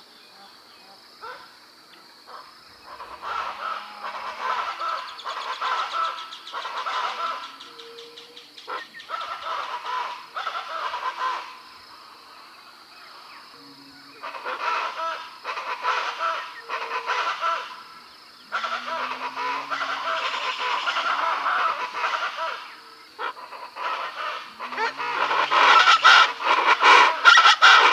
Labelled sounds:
Chaco Chachalaca (Ortalis canicollis)